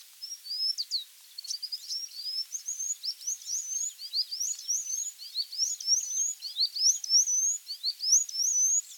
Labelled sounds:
Small Minivet (Pericrocotus cinnamomeus)
- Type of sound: call
- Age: adult
- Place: Vijayapura, Bijapur, Karnataka, India
- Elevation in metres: 600
- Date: 2019-12-26 06:30
- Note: Call recorded near a water body